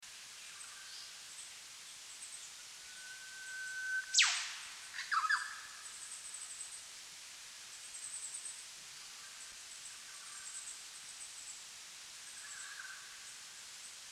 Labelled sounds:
Eastern Whipbird (Psophodes olivaceus)
- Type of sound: song
- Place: Dharug National Park, NSW, Australia
- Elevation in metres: 220
- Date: 1992-11-26 08:10